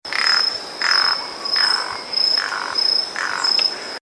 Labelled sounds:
Guianan Toucanet (Selenidera piperivora)
- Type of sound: song
- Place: La Escalera, Bolívar, Venezuela
- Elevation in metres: 1400
- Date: 2009-03-27